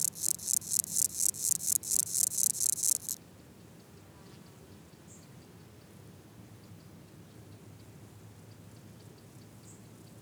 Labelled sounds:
Meadow Grasshopper (Pseudochorthippus parallelus)
- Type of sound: calling song